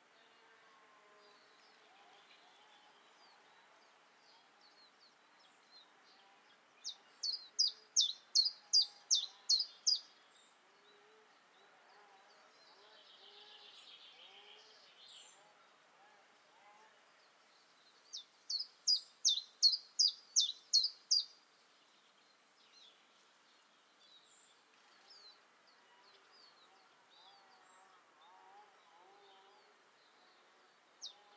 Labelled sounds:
Common Chiffchaff (Phylloscopus collybita)
- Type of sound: song